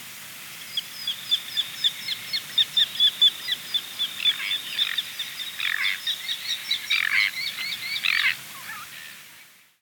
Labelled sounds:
Nankeen Kestrel (Falco cenchroides)
- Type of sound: call
- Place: Culburra Beach, Shoalhaven City Council, New South Wales, Australia
- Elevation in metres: 0
- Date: 2017-12-11 07:30
- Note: Noisy Miner starts calling around 0:07